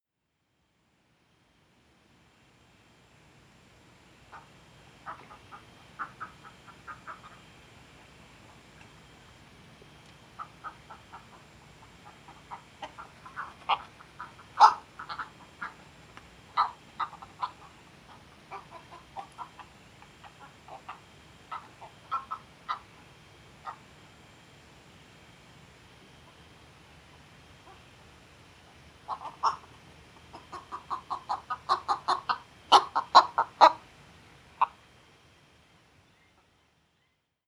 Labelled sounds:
Black-crowned Night Heron (Nycticorax nycticorax)
- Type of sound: call
- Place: Área Metropolitana de Sevilla (near Isla Mayor), Sevilla, Andalucía, Spain
- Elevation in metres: 0
- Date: 2018-08-04 02:02
- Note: Two or maybe three birds fighting at fishing spot